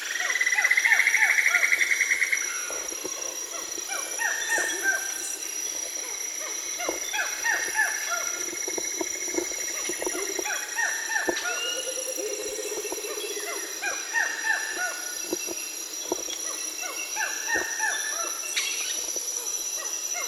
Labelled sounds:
Lined Forest Falcon (Micrastur gilvicollis)
- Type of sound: call